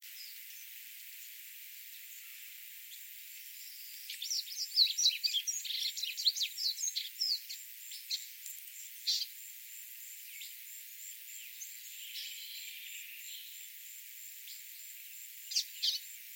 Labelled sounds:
Yellow-bellied Seedeater (Sporophila nigricollis)
- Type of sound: song
- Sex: male
- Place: Reserva Natural La Montaña del Ocaso, Quimbaya, Quindío, Colombia
- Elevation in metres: 1000
- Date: 2010-04-25 09:30